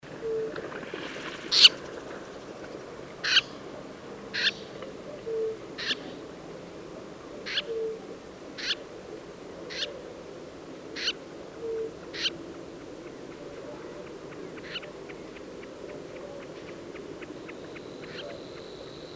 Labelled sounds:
Common Snipe (Gallinago gallinago)
- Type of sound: flight call
- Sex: male
- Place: Wieliszew (near Góra), Legionowo County, Masovian Voivodeship, Poland
- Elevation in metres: 70
- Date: 2013-04-18 19:50
- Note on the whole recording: Starting bird from the ground; flushed unintentionally, on the end 0:20.822 after short dive sitting on the ground